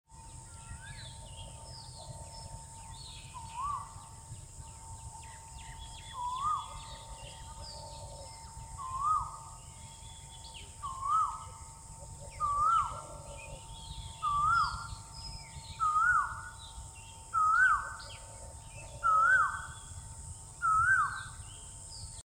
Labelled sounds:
Asian Koel (Eudynamys scolopaceus)
- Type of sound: call
- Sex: male
- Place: Jankholi Chitwan, Nepal
- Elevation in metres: 200
- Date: 2017-04-04 07:30